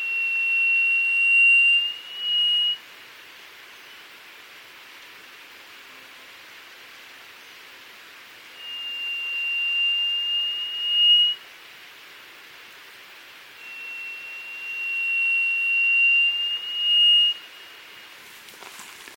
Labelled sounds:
Black-and-gold Cotinga (Lipaugus ater)
- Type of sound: song